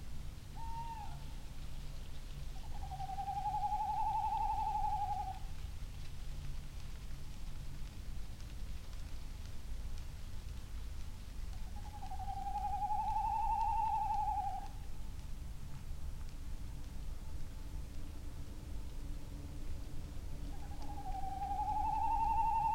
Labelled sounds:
Tawny Owl (Strix aluco)
- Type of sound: call